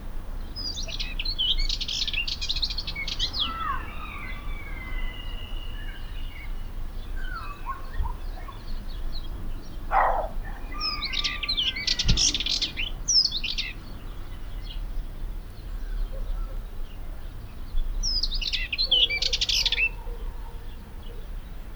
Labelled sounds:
Sardinian Warbler (Curruca melanocephala)
- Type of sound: song
- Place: Ustica, Provincia di Palermo, Sicilia, Italy
- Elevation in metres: 110
- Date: 2017-06-20 19:30